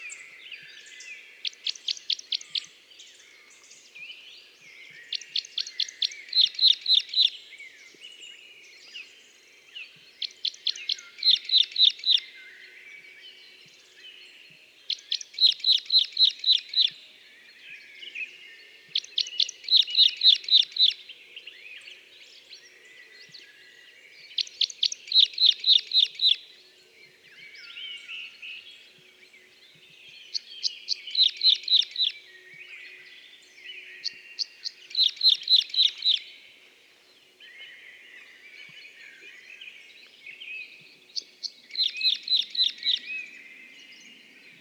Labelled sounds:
Red Crossbill (Loxia curvirostra)
- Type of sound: song